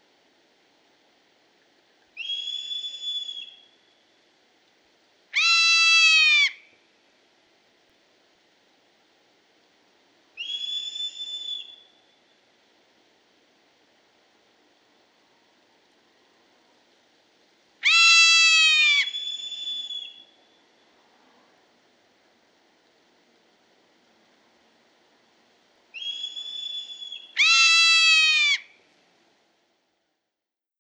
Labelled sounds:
Rough-legged Buzzard (Buteo lagopus)
- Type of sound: alarm call